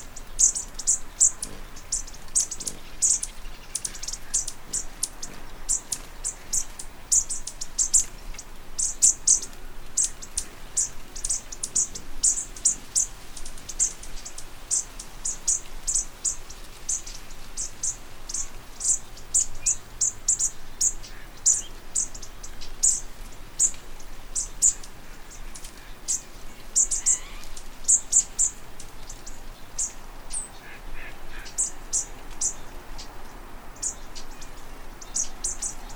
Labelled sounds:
American Bushtit (Psaltriparus minimus)
- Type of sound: call